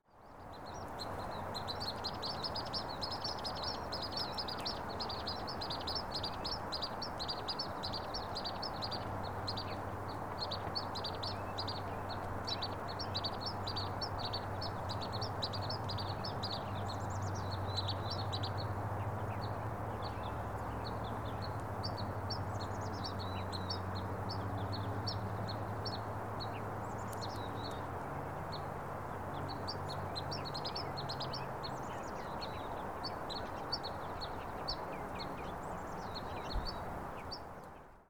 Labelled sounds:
Pygmy Nuthatch (Sitta pygmaea)
- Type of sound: song
- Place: Genesee Mountain Park, Jefferson County, Colorado, United States
- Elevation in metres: 2500
- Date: 2016-04-20 07:45